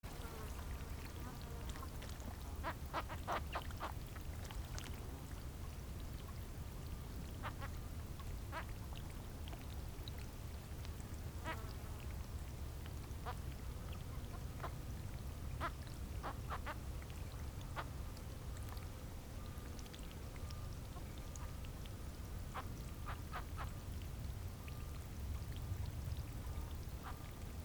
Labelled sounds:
Ruff (Calidris pugnax)
- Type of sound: call
- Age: juvenile
- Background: Ruff (Calidris pugnax)
- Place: Novocheboksarsk, gorod Novocheboksarsk, Chuvash Republic, Russian Federation
- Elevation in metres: 60
- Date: 2015-08-29 10:00